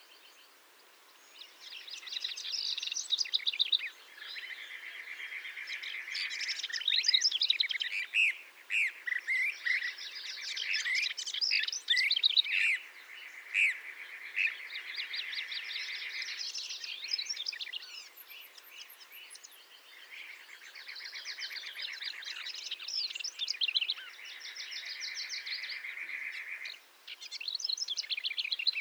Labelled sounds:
House Wren (Troglodytes aedon)